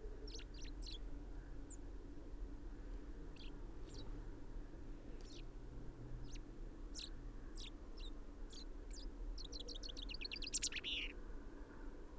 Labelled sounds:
Common Chaffinch (Fringilla coelebs)